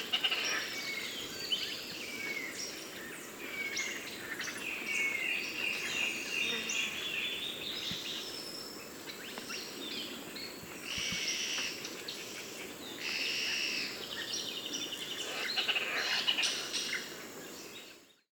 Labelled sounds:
Squirrel Cuckoo (Piaya cayana)